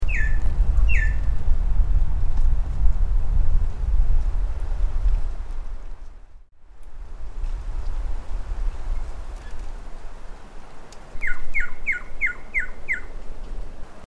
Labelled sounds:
Venezuelan Troupial (Icterus icterus)
- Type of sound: song
- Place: Cabo Rojo WR Visitor Center, Puerto Rico
- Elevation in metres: 10
- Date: 2014-03-08 13:39
- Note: Song fragments. Silence gap spans over 2 minutes. Habitat is dry lowland tropical forest